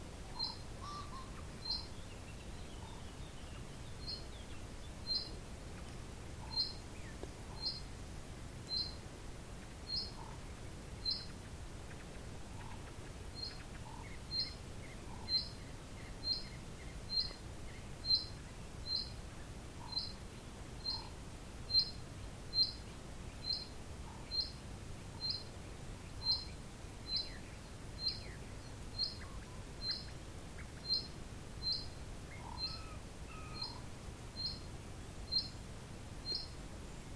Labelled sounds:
Common Chaffinch (Fringilla coelebs)
- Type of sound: call, "rain call"
- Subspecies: coelebs
- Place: Velény, Szentlőrinc District, Baranya, Hungary
- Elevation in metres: 120
- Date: 2017-05-07 17:40